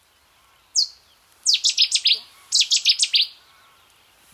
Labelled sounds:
Cetti's Warbler (Cettia cetti)
- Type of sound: song
- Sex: male
- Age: adult
- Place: Stodmarsh National Nature Reserve, Kent, England, United Kingdom
- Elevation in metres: 0
- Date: 2022-05-02 09:00
- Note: Edited in Audacity. Trimmed/high-pass-filter/normalised -3 decibels bird singing for large set of bushes